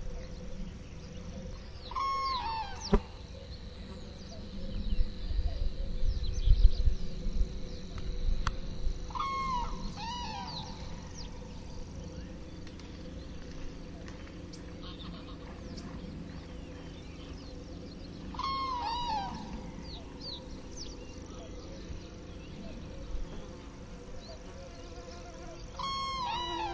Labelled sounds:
Common Crane (Grus grus)
- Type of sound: call